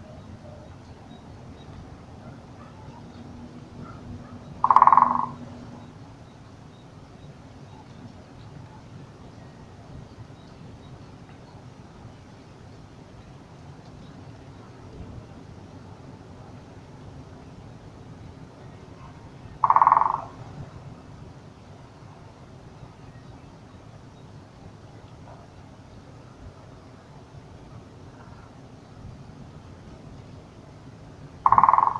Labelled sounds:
Great Spotted Woodpecker (Dendrocopos major)
- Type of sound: drumming